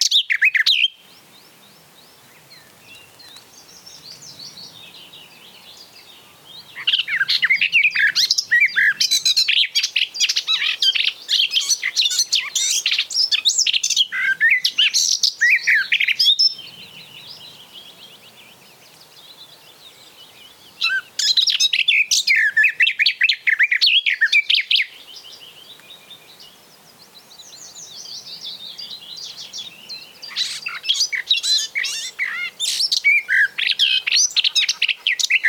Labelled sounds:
Garden Warbler (Sylvia borin)
- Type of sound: song